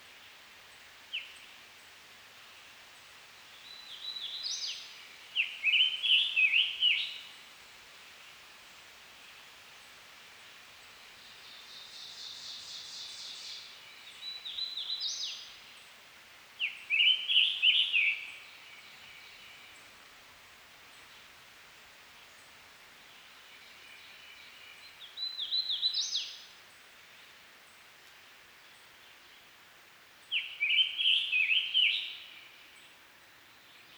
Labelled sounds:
Scarlet Tanager (Piranga olivacea)
- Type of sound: song